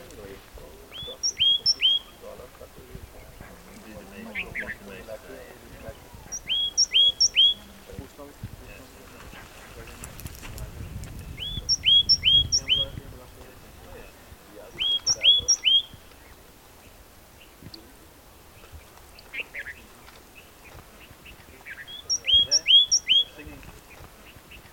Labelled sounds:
White-naped Tit (Machlolophus nuchalis)
- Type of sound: song
- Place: Balachod Nani, Kutch, Gujarat, India
- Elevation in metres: 130
- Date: 2012-02-17 17:00
- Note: Two excited birds in treetops. Phot Mahadew Forest